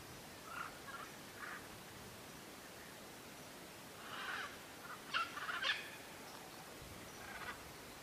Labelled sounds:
Blue-and-yellow Macaw (Ara ararauna)
- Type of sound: flight call
- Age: adult
- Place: Fazenda São Miguel, Itajá, Goiás, Brazil
- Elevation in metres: 550
- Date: 2024-01-18 19:14
- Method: in the hand